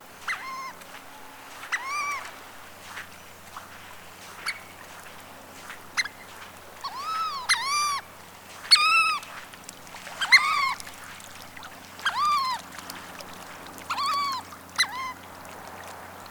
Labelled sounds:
Variable Oystercatcher (Haematopus unicolor)
- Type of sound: call
- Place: Stewart Island, Southland, New Zealand
- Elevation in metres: 0
- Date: 2012-01-15 00:30
- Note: Edirol R09 and Sennheiser ME66